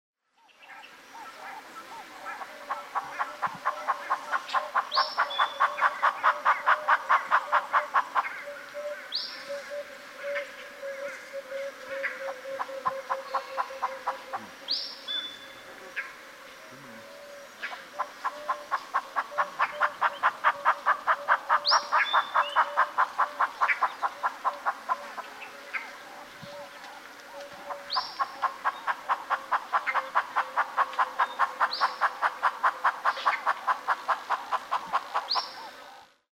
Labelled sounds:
Von der Decken's Hornbill (Tockus deckeni)
- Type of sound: song
- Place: Sof Omar, Ethiopia
- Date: 2015-12-11 12:00